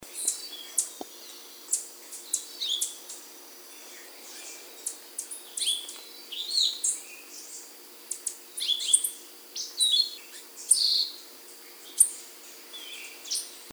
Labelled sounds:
Scarlet-thighed Dacnis (Dacnis venusta)
- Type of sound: call
- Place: Wilson Garden Research Station, Puntarenas Prov., Costa Rica
- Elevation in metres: 1150
- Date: 2001-03-25 11:15
- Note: Edited out some loud foreground song of Catharus aurantiirostris and Euphonia